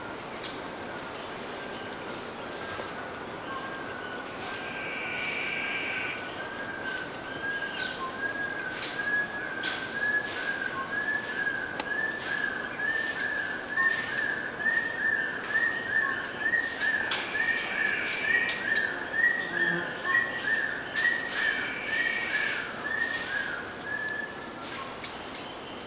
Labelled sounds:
Barred Long-tailed Cuckoo (Cercococcyx montanus)
- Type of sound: song
- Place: Vikongwa camp and general area, Ndundulu, Udzungwa Mts, Tanzania
- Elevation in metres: 1510
- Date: 2018-11-04 12:03
- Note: Volume increase and an aggressive low pass filter applied using Audacity